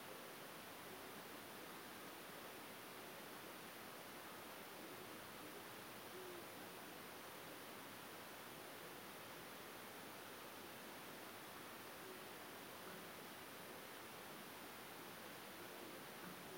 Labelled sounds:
Eurasian Eagle-Owl (Bubo bubo)
- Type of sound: song